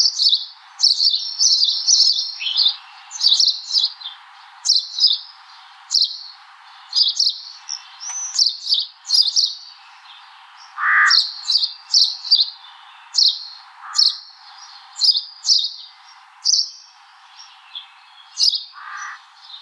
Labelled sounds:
House Sparrow (Passer domesticus)